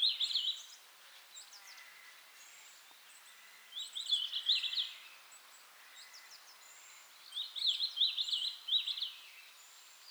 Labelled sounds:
White-browed Bush Robin (Tarsiger indicus)
- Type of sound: song